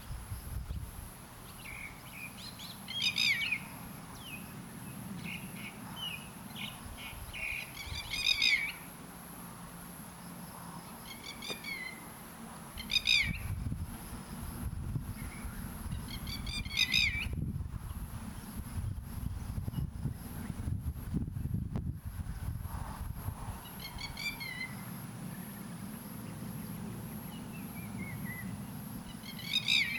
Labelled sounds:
Red-wattled Lapwing (Vanellus indicus)
- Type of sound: call